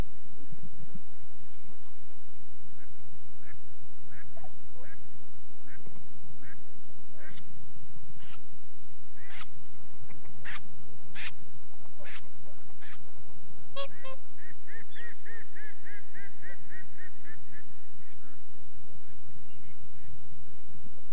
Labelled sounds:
Common Snipe (Gallinago gallinago)
- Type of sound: nocturnal flight call
- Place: Carne, Wexford, County Wexford, Ireland
- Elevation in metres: 0
- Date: 2022-10-10 00:00